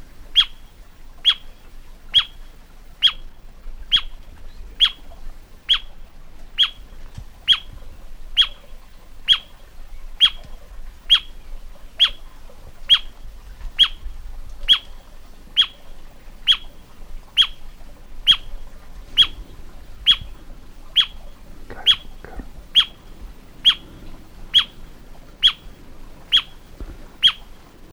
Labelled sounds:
Brasilia Tapaculo (Scytalopus novacapitalis)
- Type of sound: song